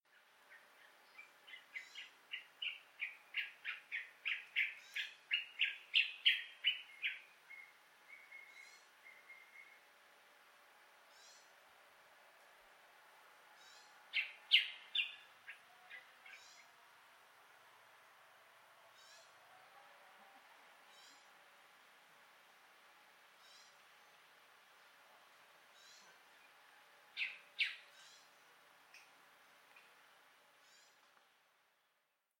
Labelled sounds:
Yellow-whiskered Greenbul (Eurillas latirostris)
- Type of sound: call
- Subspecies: latirostris
- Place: Maruri, Nairobi, Kenya
- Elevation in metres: 1600
- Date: 2015-12-06 09:00